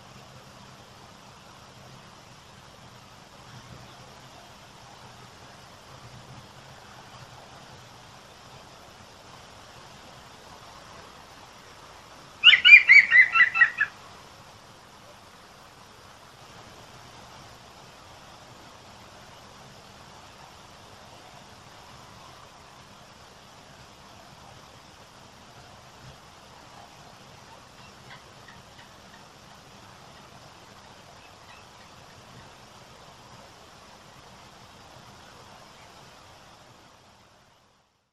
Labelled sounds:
European Green Woodpecker (Picus viridis)
- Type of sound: call